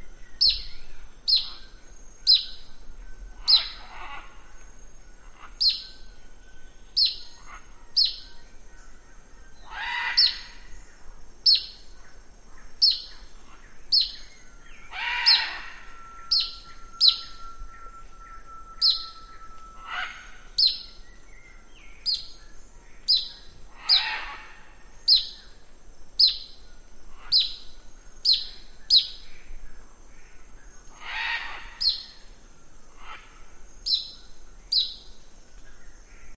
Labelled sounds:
Black-faced Antbird (Myrmoborus myotherinus)
- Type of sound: call